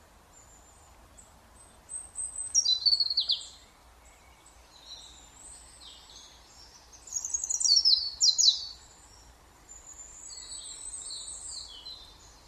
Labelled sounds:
European Robin (Erithacus rubecula)
- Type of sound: song